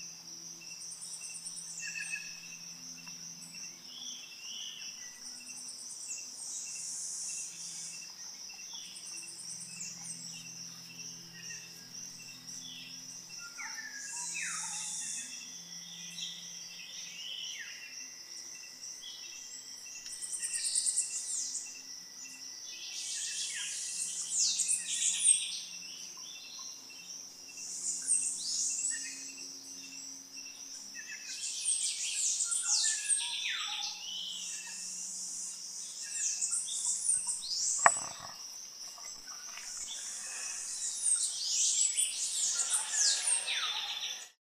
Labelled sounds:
Orange-billed Sparrow (Arremon aurantiirostris)
- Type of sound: song